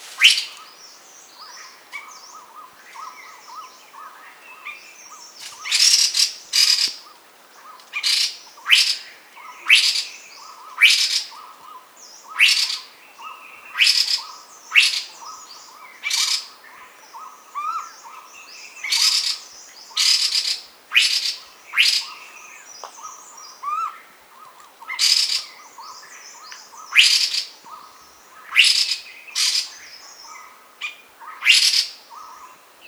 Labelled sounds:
Coral-billed Scimitar Babbler (Pomatorhinus ferruginosus)
- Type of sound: call